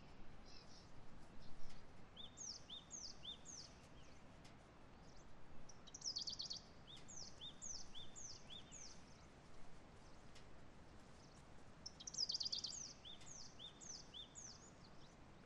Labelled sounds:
Yellow-streaked Warbler (Phylloscopus armandii)
- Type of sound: song